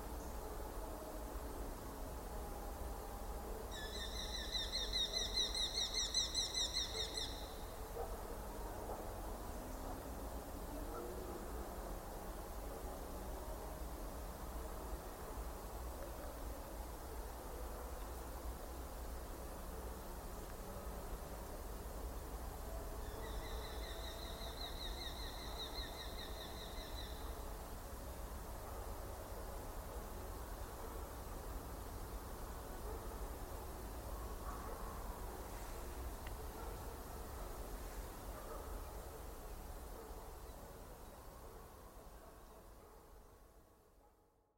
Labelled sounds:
Common Kestrel (Falco tinnunculus)
- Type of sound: flight call